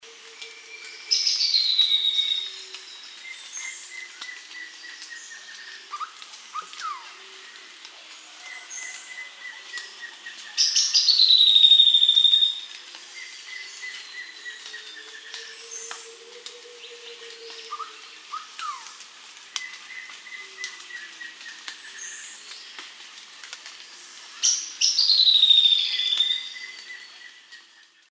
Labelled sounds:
Rufous-breasted Leaftosser (Sclerurus scansor)
- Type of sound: song
- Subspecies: scansor
- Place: Intervales State Park. Residential area, Brazil
- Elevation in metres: 830
- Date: 2002-08-12 06:39
- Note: Montane secondary growth. Excited but natural. This is Song B in our DVD-ROM 'Birds of Brazil'